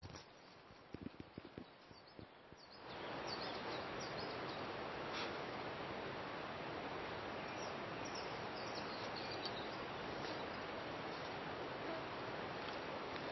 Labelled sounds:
Common Chiffchaff (Phylloscopus collybita)
- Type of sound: song
- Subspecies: tristis
- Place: Jokkmokk Municipality, Norrbottens län, Sweden
- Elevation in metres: 500
- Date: 2022-06-28 21:55